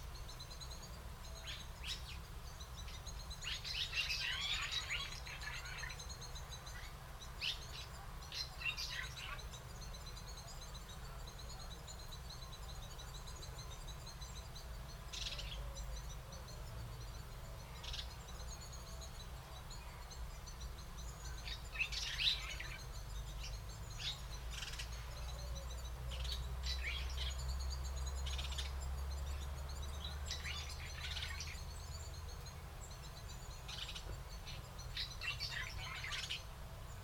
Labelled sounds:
Red-rumped Swallow (Cecropis daurica)